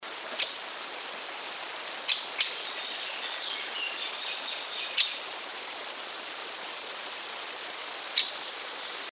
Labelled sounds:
Great Spotted Woodpecker (Dendrocopos major)
- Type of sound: call
- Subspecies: pinetorum
- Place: Domaine du Rey, Lignairolles, France
- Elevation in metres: 225
- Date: 2008-05-20